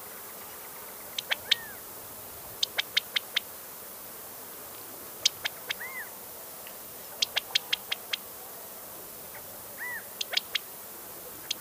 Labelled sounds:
California Quail (Callipepla californica)
- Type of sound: call